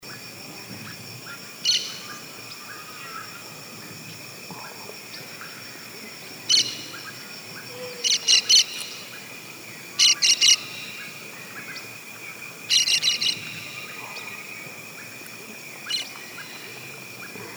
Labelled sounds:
Cobalt-winged Parakeet (Brotogeris cyanoptera)
- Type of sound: flight call
- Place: Manu NP (Reserved Zone), Peru
- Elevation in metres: 340
- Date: 2019-09-30 06:40